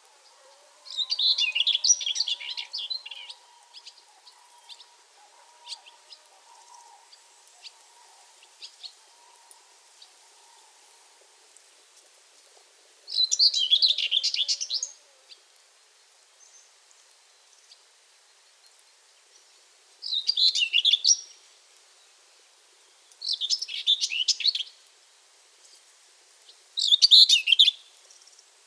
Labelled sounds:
Common Whitethroat (Curruca communis)
- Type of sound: song